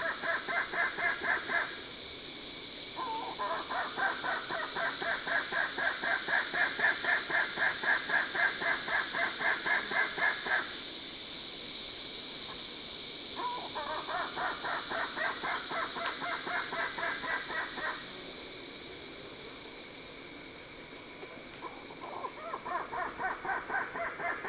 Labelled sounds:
Invisible Rail (Habroptila wallacii)
- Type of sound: song